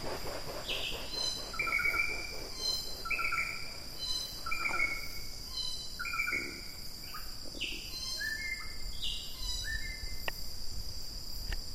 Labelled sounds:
Spangled Drongo (Dicrurus bracteatus)